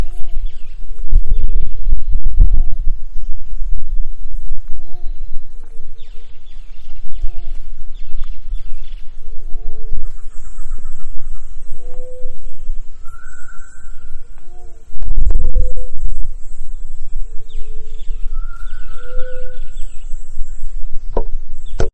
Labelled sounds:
Grey-headed Dove (Leptotila plumbeiceps)
- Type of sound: call
- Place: Pedro Ernandez Ruiz, Gómez Farías, Tamaulipas, Mexico
- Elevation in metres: 360
- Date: 2023-04-13 18:00